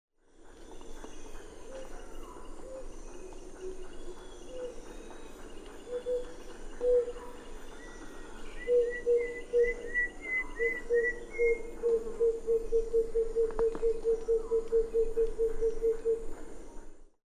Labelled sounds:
Tambourine Dove (Turtur tympanistria)
- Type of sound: song
- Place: Nyamibe Forest (Bonkro), Ghana
- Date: 2022-03-21 09:00